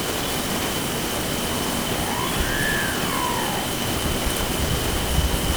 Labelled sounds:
Wattled Guan (Aburria aburri)
- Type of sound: song
- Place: Trocha Mono, Reserva Abra Patricia-Alto Nieva, Amazonas, Peru
- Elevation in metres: 2300
- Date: 2022-11-14 09:00